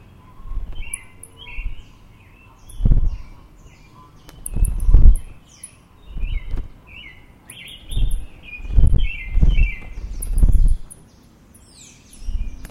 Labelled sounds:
Black-billed Thrush (Turdus ignobilis)
- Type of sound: dawn song